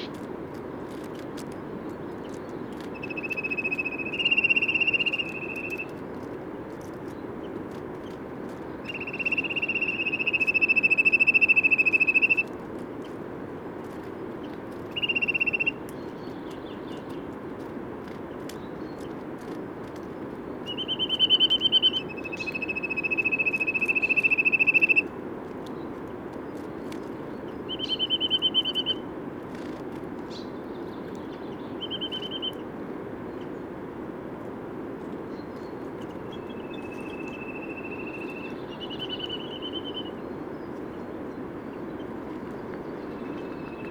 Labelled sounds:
Corsican Nuthatch (Sitta whiteheadi)